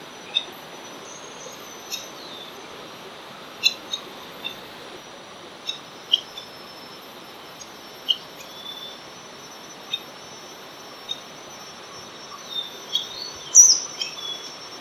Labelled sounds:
Pacific Swallow (Hirundo tahitica)
- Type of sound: call
- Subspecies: javanica
- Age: adult
- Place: Kinta District (near Ipoh), Negeri Perak, Malaysia
- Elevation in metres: 60
- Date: 2020-01-23 09:30
- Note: I was watching a pair of Pacific Swallows that I know fairly well. They were hawking insects, using a stationary ceiling fan as a vantage position, and calling out intermittently. Most calls were soft ‘wep’ or ‘kwek’ (Wells 2007) that needed a good mike to pick up. I decided to try a closer approach for images and one bird gave out a ‘steam-whistle’ call (Wells 2007) and they flew off. This call appeared to be a warning call. I tested this when they returned shortly and played it back; they immediately flew off. Wells says this ‘steam-whistle’ call is used to signal the presence of a predator near nest. The first few calls in the recording are contact calls (soft ‘wep’ or ‘kwek’) and the recording ends with a ‘steam-whistle’ call